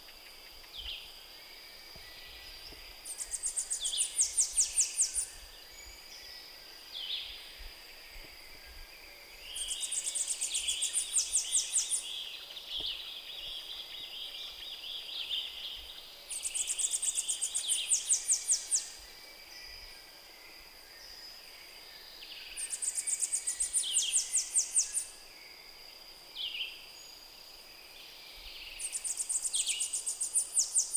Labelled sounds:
Bananaquit (Coereba flaveola)
- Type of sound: song